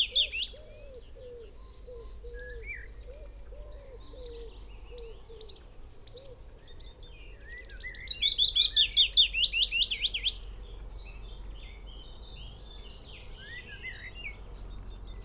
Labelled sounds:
Willow Warbler (Phylloscopus trochilus)
- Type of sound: song